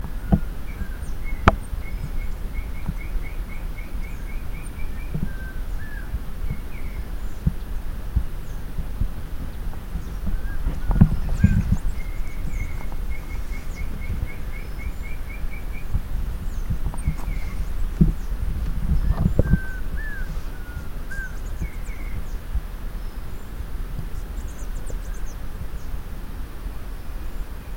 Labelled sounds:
Equatorial Antpitta (Grallaria saturata)
- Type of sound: song
- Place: Zuro Loma, Nono, Quito, Pichincha, Ecuador
- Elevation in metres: 3100
- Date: 2023-10-25 09:43
- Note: Song, starting with long intro, of a distant bird heard singing somewhere near feeders of Zuro Loma, with Chestnut-crowned Antpitta and one human whistled imitation of that species (09:43)